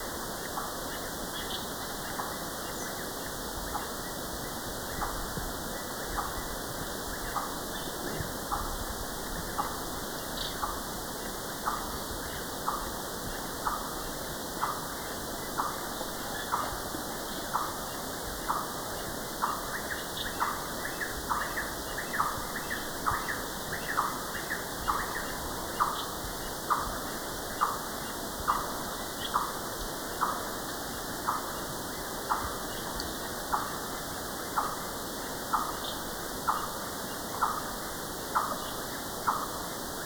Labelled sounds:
Green Barbet (Stactolaema olivacea)
- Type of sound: call
- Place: Suni camp, Chita Forest, southern Udzungwa Scarp, Tanzania
- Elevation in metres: 1662
- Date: 2019-07-08 14:26